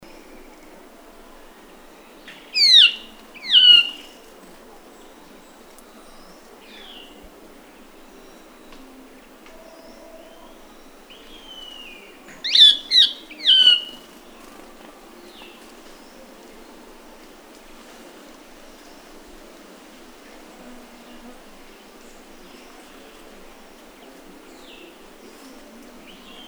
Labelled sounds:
Band-tailed Manakin (Pipra fasciicauda)
- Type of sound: canto
- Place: Parque das Trilhas, Guaramiranga-CE, Ceará, Brazil
- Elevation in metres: 880
- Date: 2014-06-14 13:10
- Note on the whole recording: distance to observer:6m; habitat:Mata Úmida; recorder:Sony PCM-M10; microphone:Sennheiser ME-066; weather:Nublado